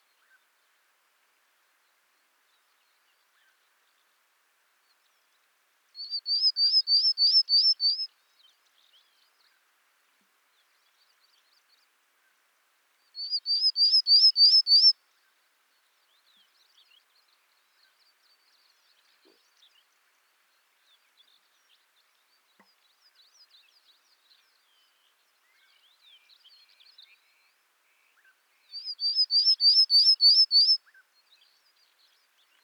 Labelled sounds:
Rosy Pipit (Anthus roseatus)
- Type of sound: song